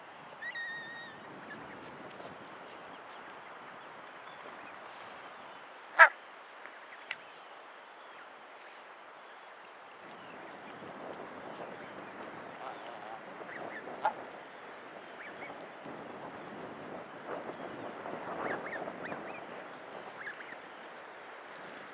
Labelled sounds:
Barnacle Goose (Branta leucopsis)
- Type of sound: begging call
- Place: Jökulsárlón, Iceland
- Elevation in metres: 0
- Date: 2018-08-08 06:00